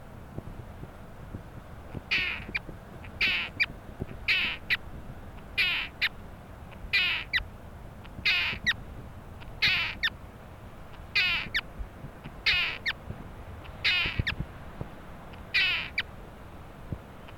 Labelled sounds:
European Storm Petrel (Hydrobates pelagicus)
- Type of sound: call
- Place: Arrondissement de Brest (near Le Conquet), Finistere, Brittany, France
- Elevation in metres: 0
- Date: 2022-08-03 23:48